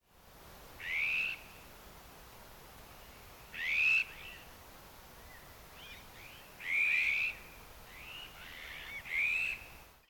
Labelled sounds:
Iberian Magpie (Cyanopica cooki)
- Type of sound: alarm call, call
- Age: adult
- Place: La Moraña (near Tiñosillos), Ávila, Castilla y León, Spain
- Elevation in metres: 850
- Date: 2021-01-04 17:00
- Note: Group of birds in a Pinus pinaster forest